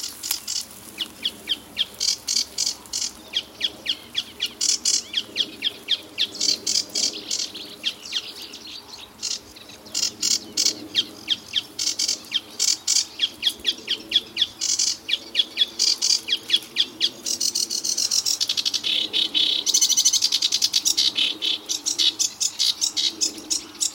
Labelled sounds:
Sedge Warbler (Acrocephalus schoenobaenus)
- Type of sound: song
- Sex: male
- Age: adult
- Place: Stodmarsh National Nature Reserve, Kent, England, United Kingdom
- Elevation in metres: 0
- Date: 2022-05-02 09:00
- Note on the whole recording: Edited in Audacity. Trimmed/high-pass-filter/normalised -3 decibels extensive reed bed fringe around lake, bird singing at about 5 ft holding onto reed stems